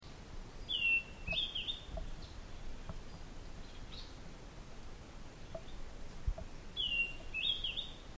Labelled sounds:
Greenish Schiffornis (Schiffornis virescens)
- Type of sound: call
- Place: RPPN Chácara Edith, Brusque, Santa Catarina, Brazil
- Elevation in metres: 30
- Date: 2011-10-02 11:15